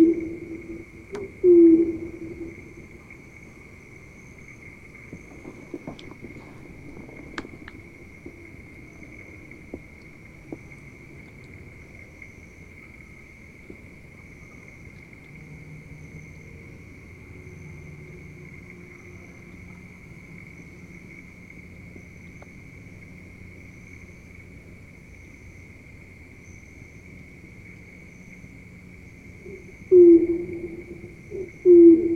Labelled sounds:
Japanese Night Heron (Gorsachius goisagi)
- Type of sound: song